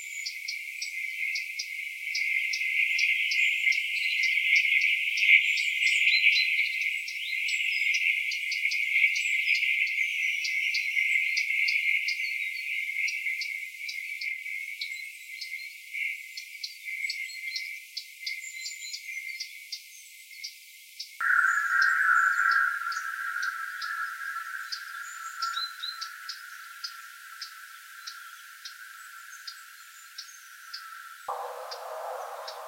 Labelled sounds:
Eurasian Blackcap (Sylvia atricapilla)
- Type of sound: alarm call